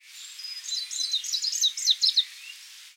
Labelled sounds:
Greenish Warbler (Phylloscopus trochiloides)
- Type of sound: song
- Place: Waldeck-Frankenberg (near Korbach), Kassel, Hessen, Germany
- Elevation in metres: 380
- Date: 2019-06-04 19:30
- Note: Bestimmung durch andere Beobachter gesichert